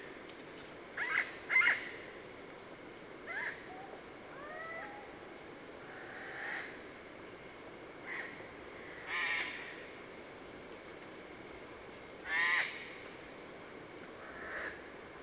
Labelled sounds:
Eclectus Parrot (Eclectus roratus)
- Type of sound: call